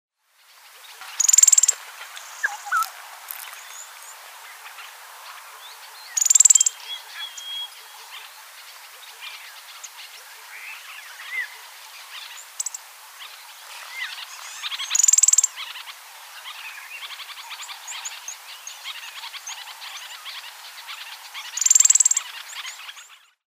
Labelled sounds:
Chestnut-crowned Sparrow-Weaver (Plocepasser superciliosus)
- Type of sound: call
- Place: Kerio Valley, Kenya
- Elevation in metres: 1125
- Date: 2012-03-02 8:00